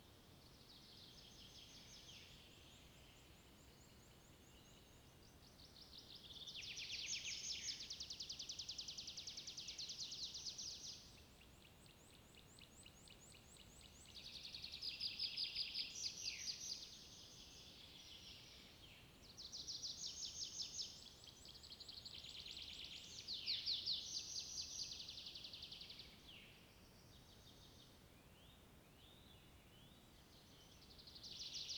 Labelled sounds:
Tree Pipit (Anthus trivialis)
- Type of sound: song